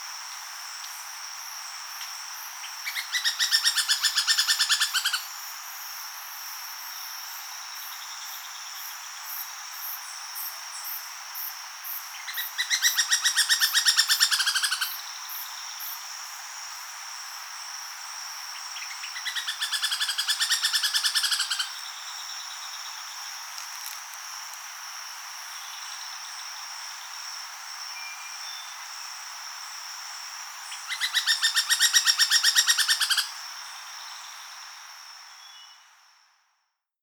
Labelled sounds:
Rufous-tailed Foliage-gleaner (Anabacerthia ruficaudata)
- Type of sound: song